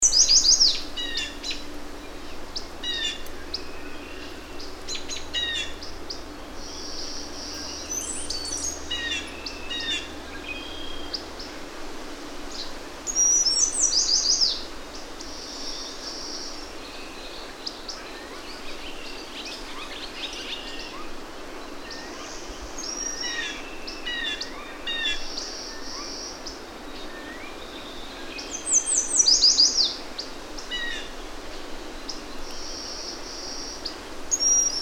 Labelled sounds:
Blue Jay (Cyanocitta cristata)
- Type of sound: call
- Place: 3 km south of Fishing Lake, SK, Canada
- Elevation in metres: 3
- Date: 2013-05-22 08:13